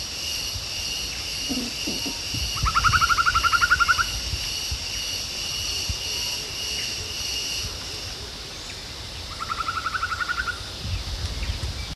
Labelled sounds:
Puff-backed Honeyeater (Meliphaga aruensis)
- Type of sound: call